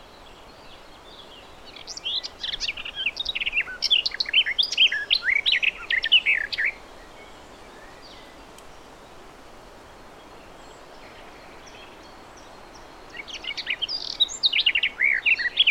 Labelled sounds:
Garden Warbler (Sylvia borin)
- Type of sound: song